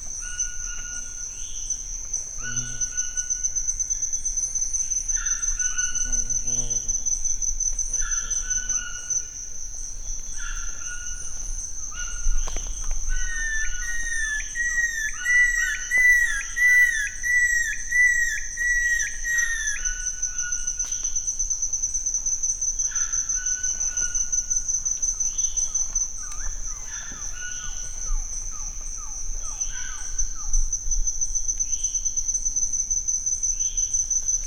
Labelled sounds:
Black-throated Antshrike (Frederickena viridis)
- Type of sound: song